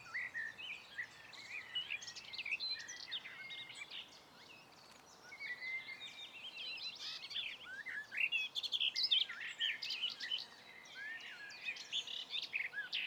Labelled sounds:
Garden Warbler (Sylvia borin)
- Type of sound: song